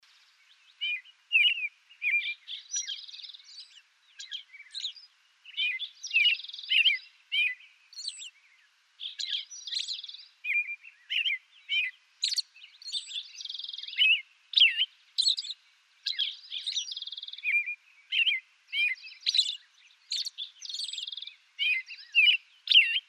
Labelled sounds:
American Robin (Turdus migratorius)
- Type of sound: song
- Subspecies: propinquus
- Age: adult
- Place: Kingston Canyon, Toiyabe Range, Nevada, United States
- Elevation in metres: 2100
- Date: 2018-06-06 04:50
- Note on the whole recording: song at dawn; not seen; from high in a pinyon pine